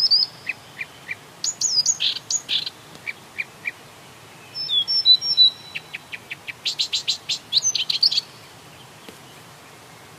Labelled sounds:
Blyth's Reed Warbler (Acrocephalus dumetorum)
- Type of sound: song